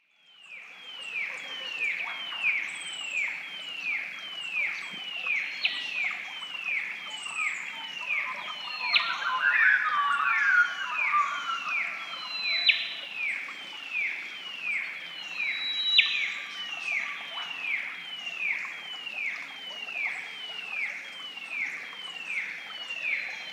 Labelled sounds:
Rufous Whistler (Pachycephala rufiventris)
- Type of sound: song
- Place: Dunn's Swamp, Wollemi National Park, New South Wales, Australia
- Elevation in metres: 650
- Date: 2016-10-24 08:00
- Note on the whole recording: Long series of repetitive downward whistles